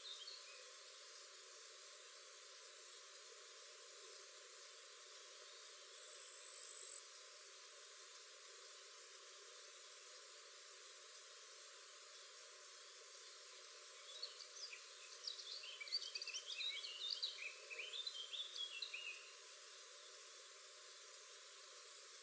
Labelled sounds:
Eurasian Blackcap (Sylvia atricapilla)
- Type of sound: song